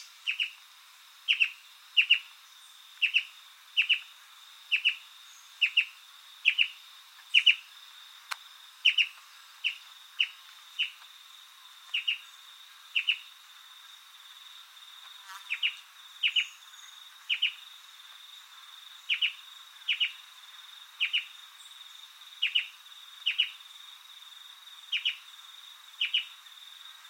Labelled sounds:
Ash-throated Antwren (Herpsilochmus parkeri)
- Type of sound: call
- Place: Quebrada Mishquiyacu, Moyobamba, San Martin, Peru
- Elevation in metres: 1600
- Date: 2015-06-25 10:00
- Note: pair first responded to playback with calls and eventually began to sing